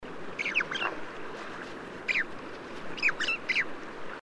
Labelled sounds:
Red-billed Chough (Pyrrhocorax pyrrhocorax)
- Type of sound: aggression
- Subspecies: centralis
- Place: Telmen Nuur, Mongolia
- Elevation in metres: 2170
- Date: 2013-05-26 16:11
- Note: attacking Corvus corax near nest